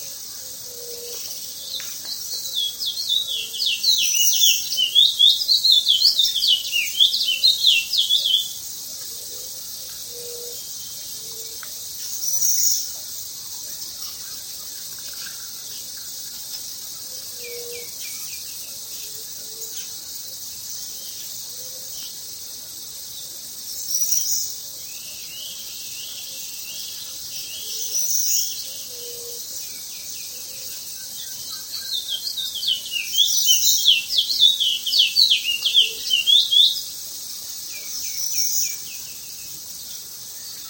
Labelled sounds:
Thick-billed Seed Finch (Sporophila funerea)
- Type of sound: song
- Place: San Francisco Nature Reserve, Torti, Panama
- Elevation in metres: 320
- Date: 2019-07-21 07:54